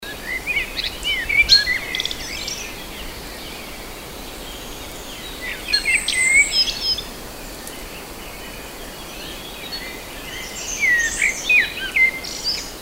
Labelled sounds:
Common Blackbird (Turdus merula)
- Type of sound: song
- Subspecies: merula
- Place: Domaine du Rey, Lignairolles, France
- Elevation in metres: 300
- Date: 2011-05-09